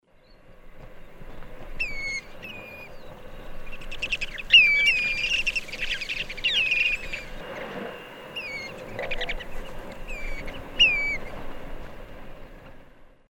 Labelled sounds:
Grey Plover (Pluvialis squatarola)
- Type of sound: flight call
- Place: Guayas: "Ecuasal", near Salinas, Santa Elena Peninsula, Ecuador
- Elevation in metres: 10
- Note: Moore et al. 2013: Bird Sounds of Ecuador DVD 15-20 birds. Edited